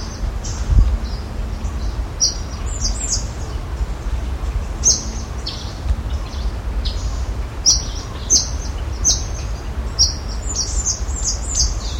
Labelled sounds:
Yellow-bellied Fantail (Chelidorhynx hypoxanthus)